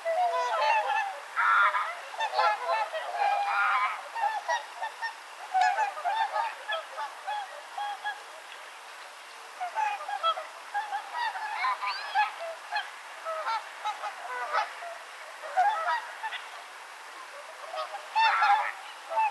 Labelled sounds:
Whooper Swan (Cygnus cygnus)